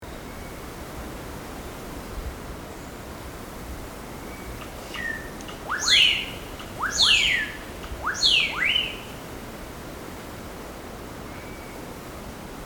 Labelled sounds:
Melodious Blackbird (Dives dives)
- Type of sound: song
- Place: La esperanza, Mpio. Copaltepec, Ixtlan, Oaxaca. N17.38'7'' W96.34'24'', Mexico
- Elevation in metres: 1650
- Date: 2003-10-26 10:20
- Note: two individuals; MZFC#0253